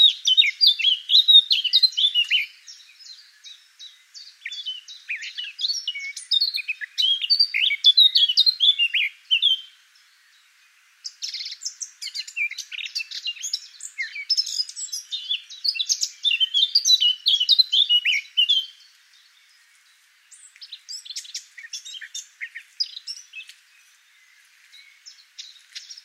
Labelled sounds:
Eurasian Blackcap (Sylvia atricapilla)
- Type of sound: song